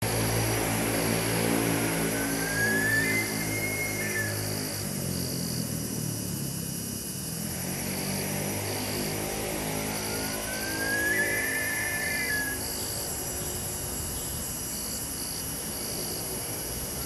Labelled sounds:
Green-backed Kingfisher (Actenoides monachus)
- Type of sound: song
- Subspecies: capucinus
- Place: Bantimurung - Bulusaraung National Park, Maros, South Sulawesi, Indonesia
- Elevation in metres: 284
- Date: 2017-03-04 06:30
- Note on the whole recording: This bird already split become Black-headed Kingfisher or Actenoides capucinus Sex: adult male